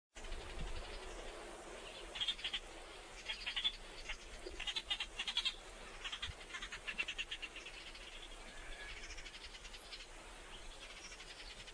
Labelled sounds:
Austral Blackbird (Curaeus curaeus)
- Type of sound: begging call, call
- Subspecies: curaeus
- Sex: female, male
- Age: juvenile
- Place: Lago Paimún, Huiliches, Neuquén, Argentina
- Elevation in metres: 950
- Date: 1999-02-04 07:00
- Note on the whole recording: Calls from a group of 7-8 Austral blackbirds. In a clearing in Ñire woodland and scrub. Two blackbirds were brownish juveniles with red mouth-linings and produced repetitive rattle-like begging calls, similar to those of baywings and related species. Adults gave them food